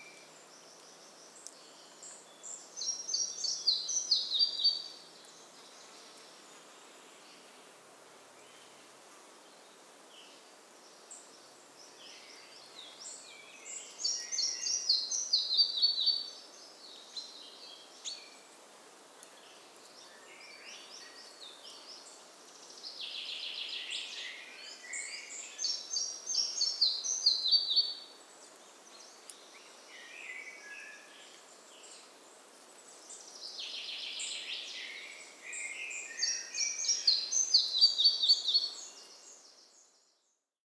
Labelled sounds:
Red-breasted Flycatcher (Ficedula parva)
- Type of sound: song